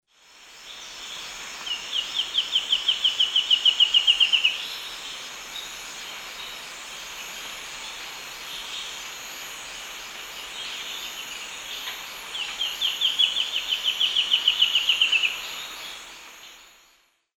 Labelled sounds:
Moustached Antwren (Myrmotherula ignota)
- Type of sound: song
- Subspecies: ignota
- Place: Esmeraldas: Corriente Grande, Salto del Bravo, Río Bravo, Ecuador
- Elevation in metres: 200
- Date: 1999-11-14